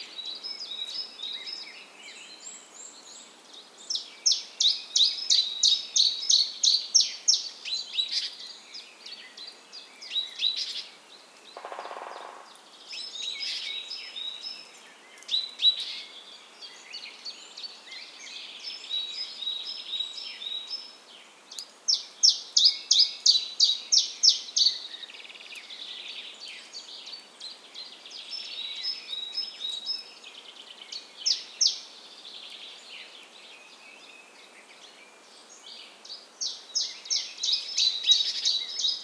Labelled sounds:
Common Chiffchaff (Phylloscopus collybita)
- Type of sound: song